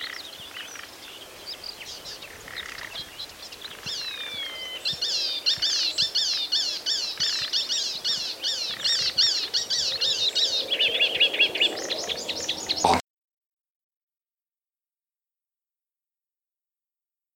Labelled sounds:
Icterine Warbler (Hippolais icterina)
- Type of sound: song